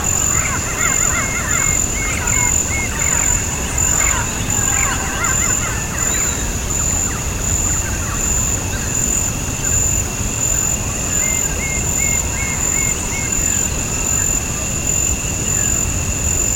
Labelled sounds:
Ringed Woodpecker (Celeus torquatus)
- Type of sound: song
- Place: Floresta Estadual do Antimary - Sena Madureira, Acre, Brazil
- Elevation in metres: 200
- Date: 2017-11-16 08:30
- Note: Floresta de terra-firme